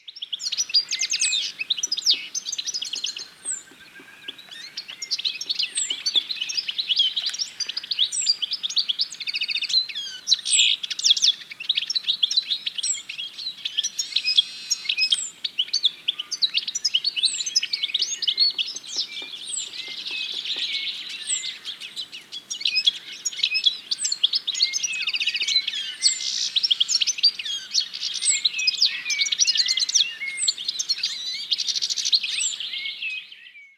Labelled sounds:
European Goldfinch (Carduelis carduelis)
- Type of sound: song
- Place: Serranía de Ronda (near Ronda), Málaga, Andalucía, Spain
- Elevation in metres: 1300
- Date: 2016-03-24 08:00